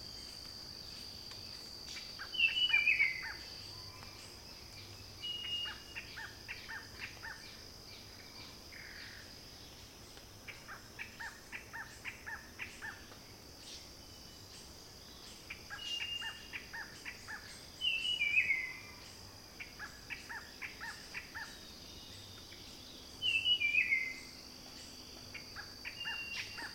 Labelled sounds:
White-breasted Wood Wren (Henicorhina leucosticta)
- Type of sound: song